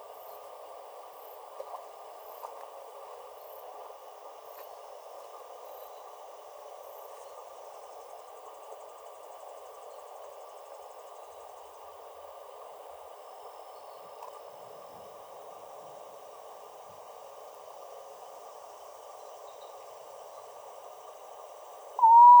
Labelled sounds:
Common Potoo (Nyctibius griseus)
- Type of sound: song